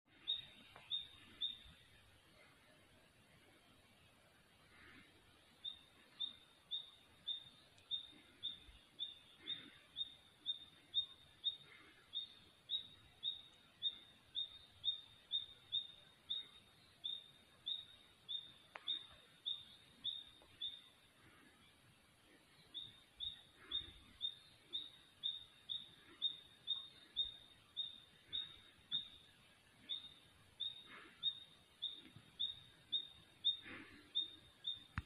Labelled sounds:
Olive Sunbird (Cyanomitra olivacea)
- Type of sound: call
- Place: Napuru waterfalls Arusha, Tanzania
- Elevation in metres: 1800
- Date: 2022-01-08 12:33